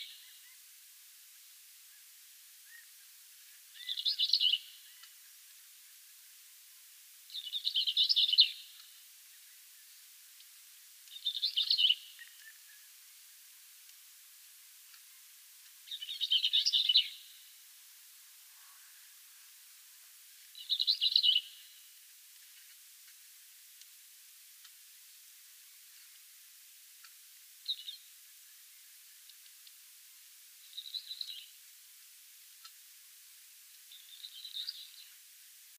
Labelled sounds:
Bell's Vireo (Vireo bellii)
- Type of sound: song